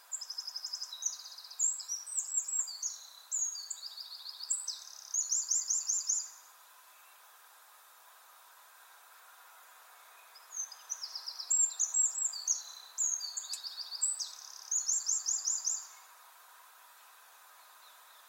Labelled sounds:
Eurasian Wren (Troglodytes troglodytes)
- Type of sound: song